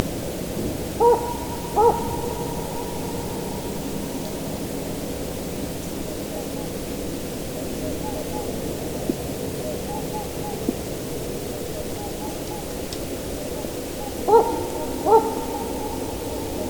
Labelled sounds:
Ural Owl (Strix uralensis)
- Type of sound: call
- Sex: female
- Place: Gisslaren, Uppland, Sweden
- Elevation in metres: 30
- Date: 2021-03-02 18:02
- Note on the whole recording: SNR 23dB(ISO/ITU)